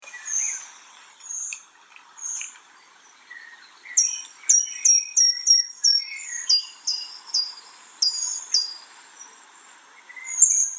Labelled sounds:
Short-toed Treecreeper (Certhia brachydactyla)
- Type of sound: begging call, call
- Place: Pålsjö skog, Helsingborg, Skåne län, Sweden
- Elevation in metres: 40
- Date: 2016-07-22 06:30
- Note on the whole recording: At least 3 birds seen feeding together in an alder patch of the forest, of which 2 appeared to be juveniles based on behaviour and calls (the finer begging(?) calls heard in the recording). The adult bird was also heard singing a few times (not in recording)